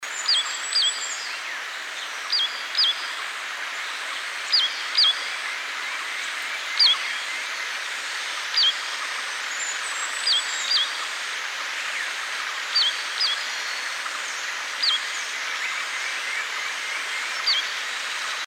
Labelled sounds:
Hill Prinia (Prinia superciliaris)
- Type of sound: song
- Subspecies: klossi
- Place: Ta Nung Valley Da Lat, Lam Dong, Vietnam
- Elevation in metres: 1250
- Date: 2013-03-07 08:36